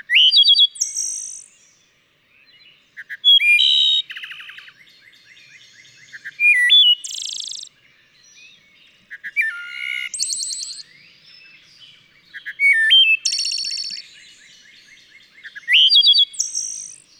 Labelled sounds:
Wood Thrush (Hylocichla mustelina)
- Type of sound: dawn song